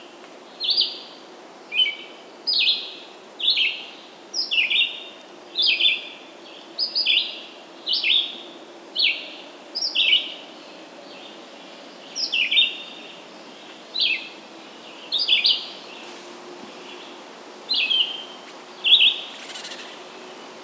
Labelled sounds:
Red-eyed Vireo (Vireo olivaceus)
- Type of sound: song
- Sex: male
- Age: adult
- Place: West Mount Vernon, Kennebec County, Maine, United States
- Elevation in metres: 110
- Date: 2020-07-24 09:32
- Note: Recorded in a rural yard as the bird was moving among deciduous trees. Equipment: Sony PCM-M10 and a Sennheiser ME67. Edits: trimmed and normalized to -3 dB